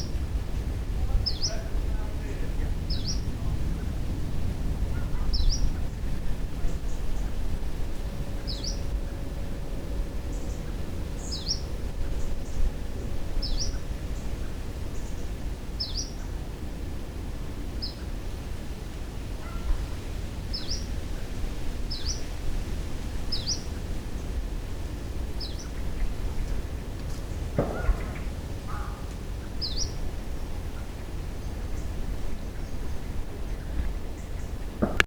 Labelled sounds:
Hume's Leaf Warbler (Phylloscopus humei)
- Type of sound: call